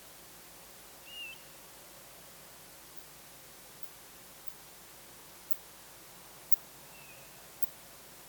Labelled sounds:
European Golden Plover (Pluvialis apricaria)
- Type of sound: flight call
- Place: Amersfoort, Amersfoort, Utrecht, Netherlands
- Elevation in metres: 30
- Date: 2019-08-26 02:35
- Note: any suggestion? heard on night recording in garden